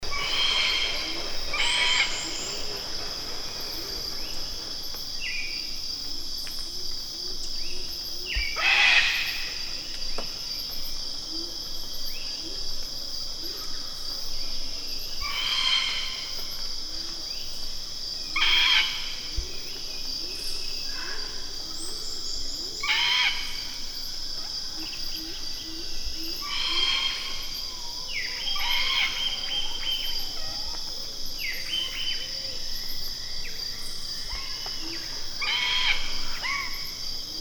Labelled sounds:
Sulphur-crested Cockatoo (Cacatua galerita)
- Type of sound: call
- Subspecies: galerita
- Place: Keki Lodge area, Madang Province, Papua New Guinea
- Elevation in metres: 850
- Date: 2015-07-31 06:50